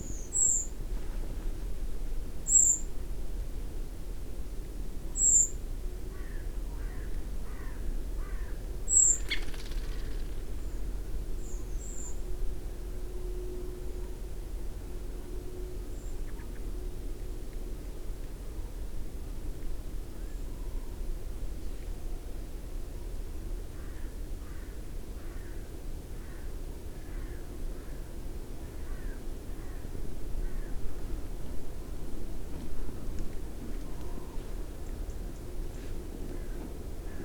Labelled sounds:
Redwing (Turdus iliacus)
- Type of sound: call
- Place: Ryedale District (near Helperthorpe), North Yorkshire, England, United Kingdom
- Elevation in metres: 80
- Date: 2012-11-18 07:06
- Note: Redwing call ... not filtered ... parabolic